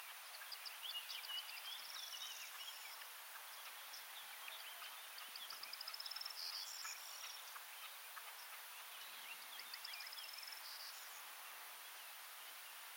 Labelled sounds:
Corn Bunting (Emberiza calandra)
- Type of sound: song
- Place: Castelo Rodrigo, Figueira de Castelo Rodrigo, Guarda, Portugal
- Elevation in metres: 750
- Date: 2015-06-06 07:00